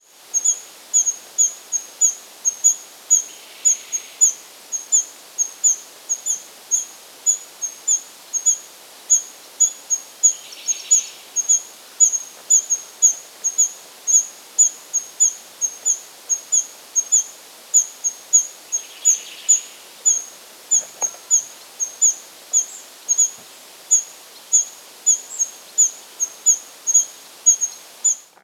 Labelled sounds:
Olive-backed Pipit (Anthus hodgsoni)
- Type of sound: call
- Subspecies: hodgsoni
- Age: adult
- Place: 乌尔旗汗东北(NE Wuerqihan), China
- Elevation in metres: 750
- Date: 2023-07-17 18:13
- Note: bird calling high in larch forest